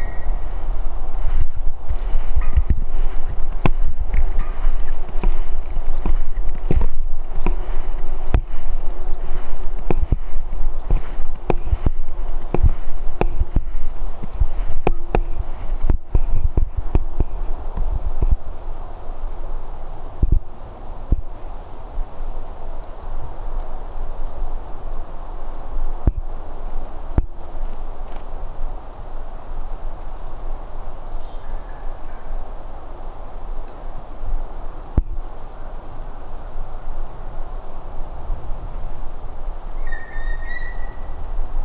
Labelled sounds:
Wild Turkey (Meleagris gallopavo)
- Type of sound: call